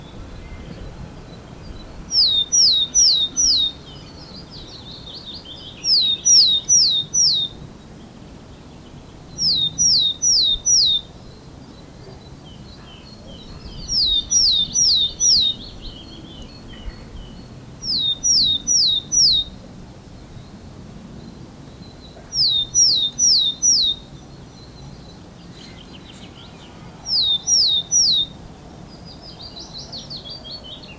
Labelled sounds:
Willow Tit (Poecile montanus)
- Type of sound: song
- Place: Rhineland-Palatinate (near Ulmen), Rheinland-Pfalz, Germany
- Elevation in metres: 440
- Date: 2017-04-07 11:25